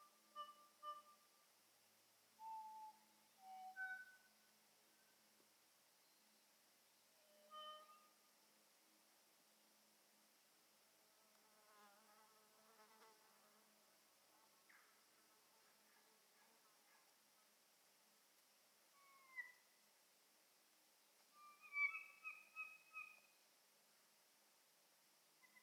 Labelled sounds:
North Island Kokako (Callaeas wilsoni)
- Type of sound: song